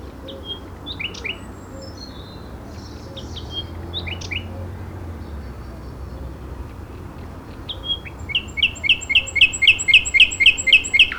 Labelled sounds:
Common Nightingale (Luscinia megarhynchos)
- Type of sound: song